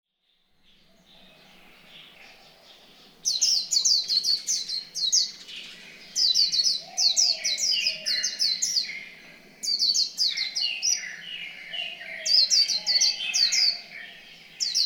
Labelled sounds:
Swinhoe's White-eye (Zosterops simplex)
- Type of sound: dawn song
- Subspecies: simplex
- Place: Tianlin Community, Shanghai, China
- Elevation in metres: 10
- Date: 2022-05-09 05:00
- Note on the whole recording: Mic: Rode VideoMic NTG Recorder: Tascam DR-100mkIII